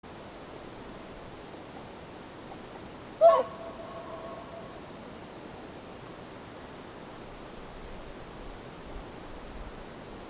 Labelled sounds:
Whooper Swan (Cygnus cygnus)
- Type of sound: call
- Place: Momskiy Natsional'nyy Ulus, Sakha Republic, Russian Federation
- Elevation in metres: 500
- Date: 2021-06-13 04:00